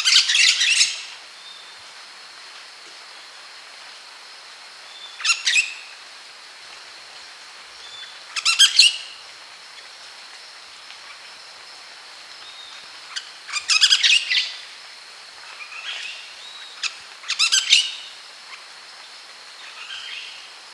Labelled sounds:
White-eared Parakeet (Pyrrhura leucotis)
- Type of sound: call